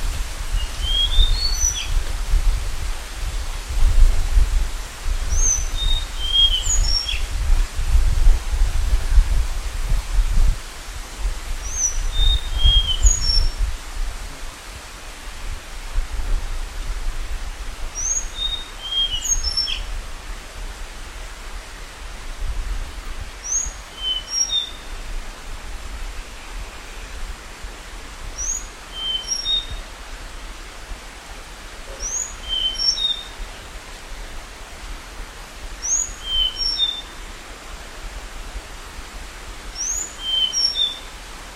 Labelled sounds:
Large Blue Flycatcher (Cyornis magnirostris)
- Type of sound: song